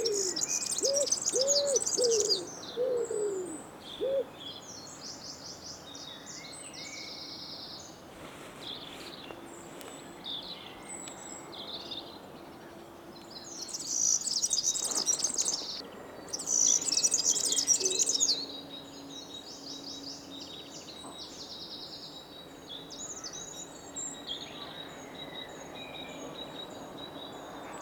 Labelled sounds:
European Serin (Serinus serinus)
- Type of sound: song